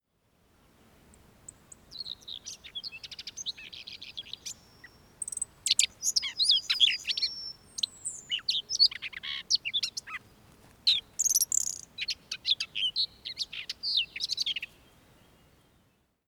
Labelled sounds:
Common Whitethroat (Curruca communis)
- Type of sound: call, song
- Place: Tychy, Mikołów County, śląskie, Poland
- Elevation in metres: 300
- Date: 2020-05-10 14:46
- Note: Edge of the forest, ZOOM H1n